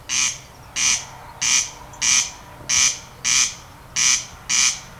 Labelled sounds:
Corn Crake (Crex crex)
- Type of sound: call
- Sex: male
- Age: adult
- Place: Greifswald, Mecklenburg-Vorpommern, Germany
- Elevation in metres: 0
- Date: 2010-06-06 22:00
- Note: bird comes toward us after playback; distance about 5m orig: 4s 48 kHz 16 bit wav mp3: 4s 320 Kb/s no filter or noise reduction setup: MKE 400 + dead cat +Samsung Galaxy A510 "Bat recorder"-App